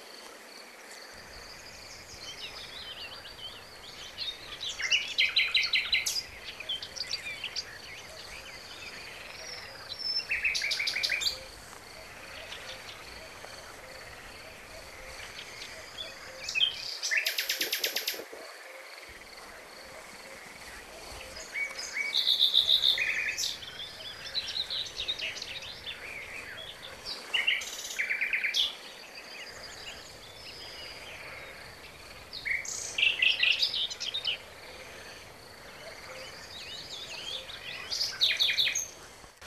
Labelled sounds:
Common Nightingale (Luscinia megarhynchos)
- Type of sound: song